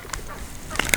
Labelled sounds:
Eastern Imperial Eagle (Aquila heliaca)
- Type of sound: call
- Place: Kyzylkol Lake, Kazakhstan
- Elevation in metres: 340
- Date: 2012-09-28 08:30
- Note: barking calls of two subadult birds (probably 4th cy) playing around